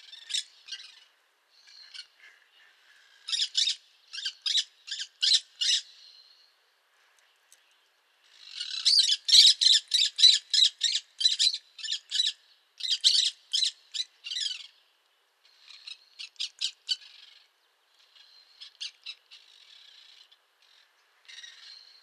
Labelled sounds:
Cliff Parakeet (Myiopsitta luchsi)
- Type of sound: call